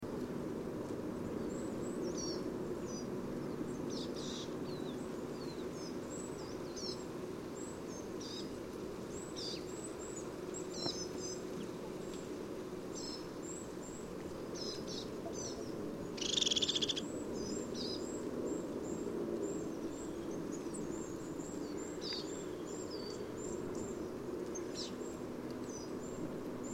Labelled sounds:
Coal Tit (Periparus ater)
- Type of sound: call, flight call
- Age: adult
- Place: Chamrousse, Isère, Auvergne-Rhône-Alpes, France
- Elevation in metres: 1600
- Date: 2019-10-23 08:30